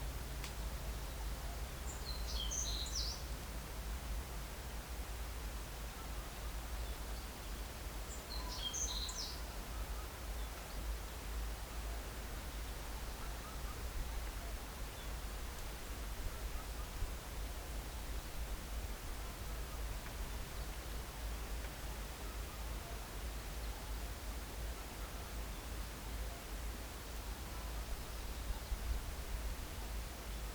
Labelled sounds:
Black-faced Bunting (Emberiza spodocephala)
- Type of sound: song